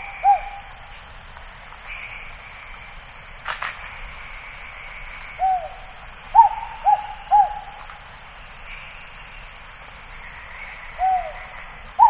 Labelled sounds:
Luzon Hawk-Owl (Ninox philippensis)